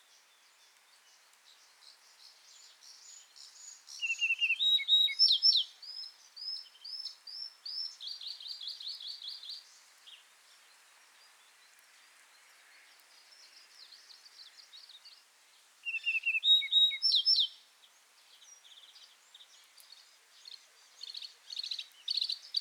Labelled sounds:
Bluethroat (Luscinia svecica)
- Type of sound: song